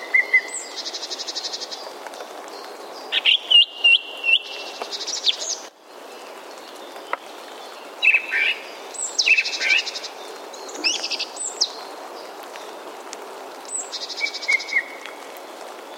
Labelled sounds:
Song Thrush (Turdus philomelos)
- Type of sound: song